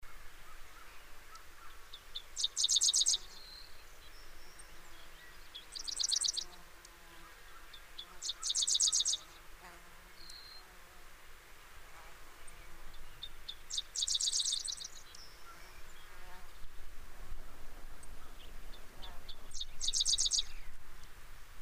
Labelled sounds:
Dickcissel (Spiza americana)
- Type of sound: song
- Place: Sax-Zim Bog, St. Louis Co., Minnesota, United States
- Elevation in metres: 400
- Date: 2021-06-17 14:36